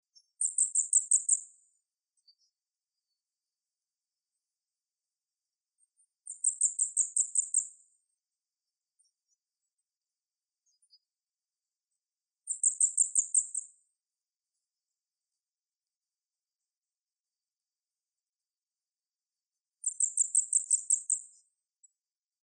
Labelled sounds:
Fire-breasted Flowerpecker (Dicaeum ignipectus)
- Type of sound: song
- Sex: male
- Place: Yaan Shi, Sichuan Sheng, China
- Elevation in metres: 1000
- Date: 2015-03-21 14:30
- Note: recording was filtered to remove human voice and background noise. the male bird was singing in open tree top, female was around